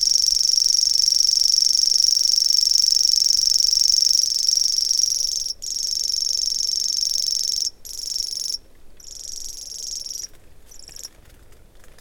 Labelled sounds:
Common Grasshopper Warbler (Locustella naevia)
- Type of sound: song